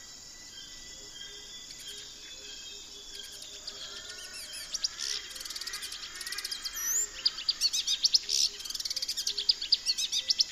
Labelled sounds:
Dusky Crested Flycatcher (Elminia nigromitrata)
- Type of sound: song